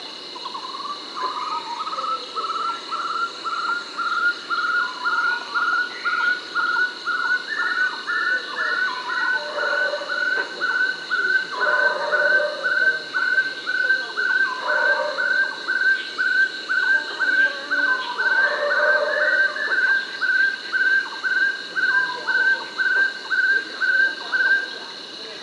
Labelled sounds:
Taiwan Partridge (Arborophila crudigularis)
- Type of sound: song
- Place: Huben, Taiwan
- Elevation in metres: 240
- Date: 2020-05-31 06:00